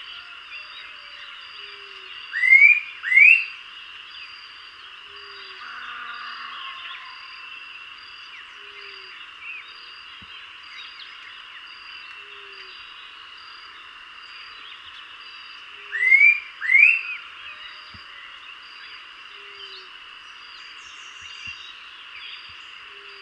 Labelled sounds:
Santa Marta Antpitta (Grallaria bangsi)
- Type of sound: song